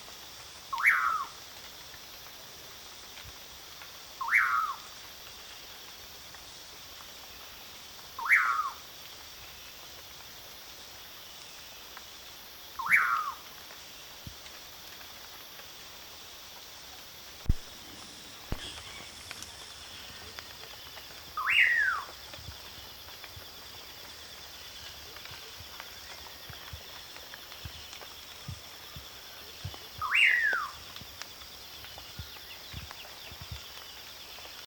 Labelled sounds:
Pauraque (Nyctidromus albicollis)
- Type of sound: song